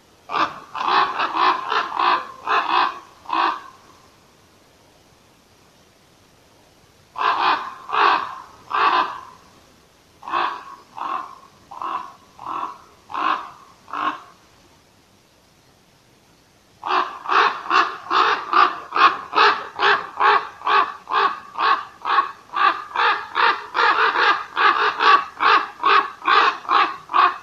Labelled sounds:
Northern Raven (Corvus corax)
- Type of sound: call